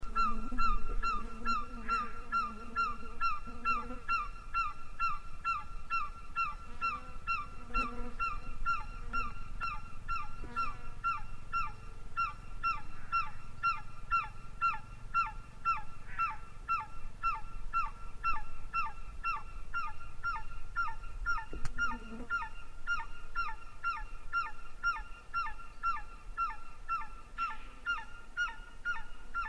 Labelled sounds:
White-winged Guan (Penelope albipennis)
- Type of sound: call
- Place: Chaparri Lodge, Lambayeque, Peru
- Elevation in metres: 440
- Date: 2011-05-09 18:13
- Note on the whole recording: From the 'Pavas' trail at the lodge. Repetitious long calls, with a brief pause and a resumption, from about 100m distant. Also a brief countercalling bird